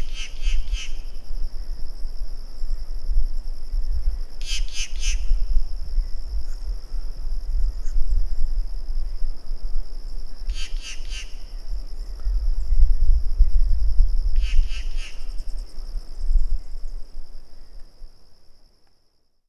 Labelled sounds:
Inca Jay (Cyanocorax yncas)
- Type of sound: song